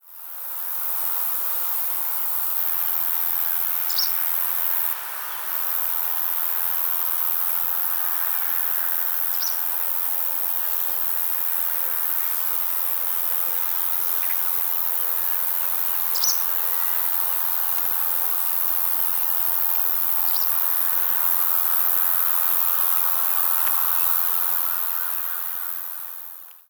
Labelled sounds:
Barn Swallow (Hirundo rustica)
- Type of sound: flight call
- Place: West Rise Marsh, Eastbourne, East Sussex, England, United Kingdom
- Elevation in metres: 0
- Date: 2022-08-13 09:00